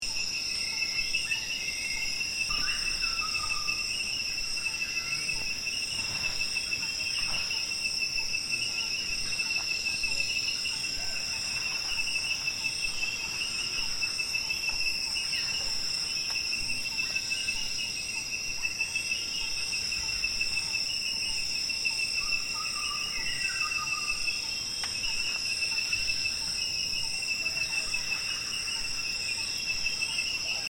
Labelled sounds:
Yellow-throated Nicator (Nicator vireo)
- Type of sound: call, song
- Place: Lobeke National Park, Petite savanna, Cameroon
- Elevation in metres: 420
- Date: 2019-03-14 05:30
- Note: Same male as XC486769 but 9 minutes minutes later!!. In this case a longer cut. Same distance and habitat conditions